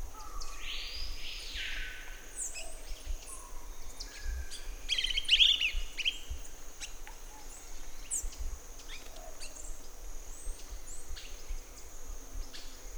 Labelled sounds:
Yellow-throated Flycatcher (Conopias parvus)
- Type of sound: song